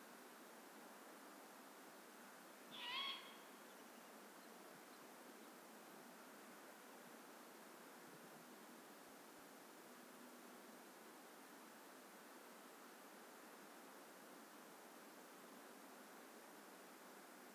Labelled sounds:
Great Horned Owl (Bubo virginianus)